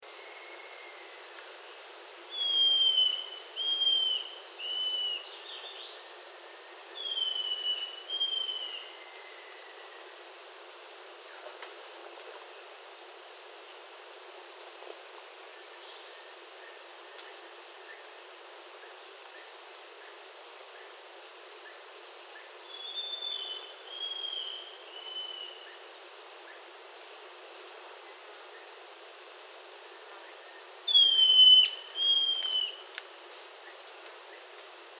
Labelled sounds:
Pale-faced Bare-eye (Phlegopsis borbae)
- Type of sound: song
- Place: Machadinho d'Oeste, Rondônia, Brazil
- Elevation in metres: 120
- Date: 2014-01-28 11:00